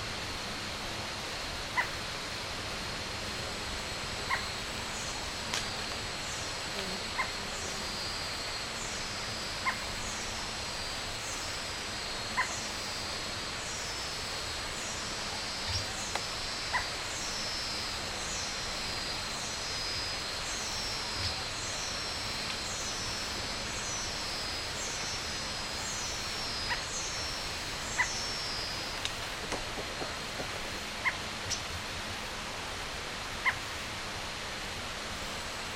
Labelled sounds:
Pompadour Cotinga (Xipholena punicea)